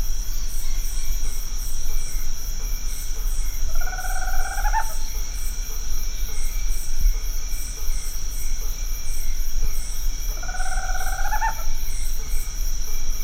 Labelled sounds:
Tropical Screech Owl (Megascops choliba)
- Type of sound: song